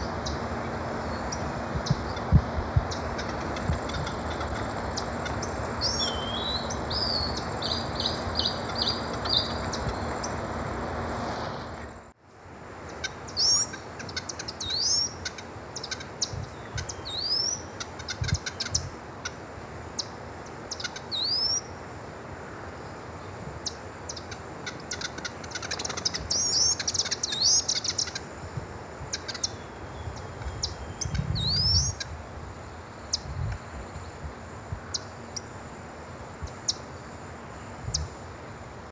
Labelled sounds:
Grey-and-gold Tanager (Poecilostreptus palmeri)
- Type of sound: call
- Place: Esmeraldas: Lita-San Lorenzo road: Reserva Privada Tululbi, Ecuador
- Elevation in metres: 545
- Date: 2001-09-27 10:50